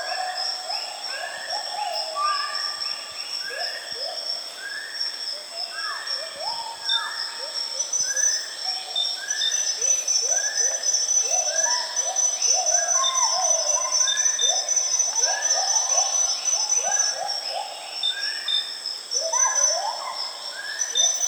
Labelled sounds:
Rufous-collared Kingfisher (Actenoides concretus)
- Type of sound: song